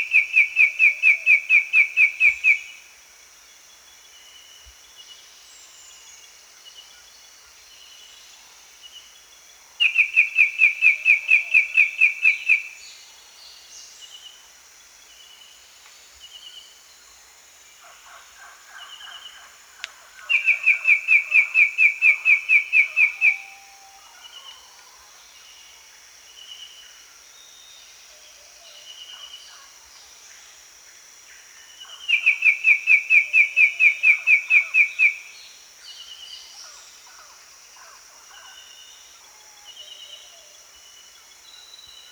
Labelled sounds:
Black-headed Antbird (Percnostola rufifrons)
- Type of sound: song